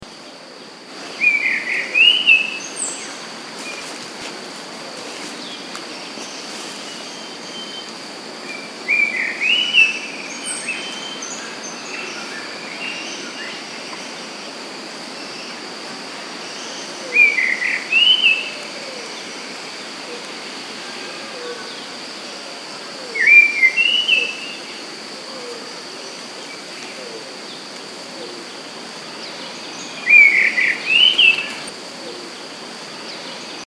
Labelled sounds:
Orange-sided Thrush (Geokichla peronii)
- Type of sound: song
- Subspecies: audacis
- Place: Wulur, Damar Island, Southwest Maluku, Indonesia
- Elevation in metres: 320
- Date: 2013-10-25 09:49
- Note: These birds were in tall forest in good condition. Singing from high in the canopy